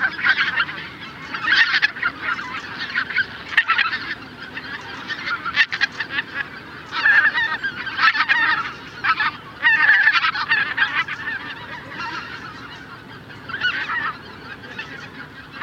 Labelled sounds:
Greater White-fronted Goose (Anser albifrons)
- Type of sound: flight call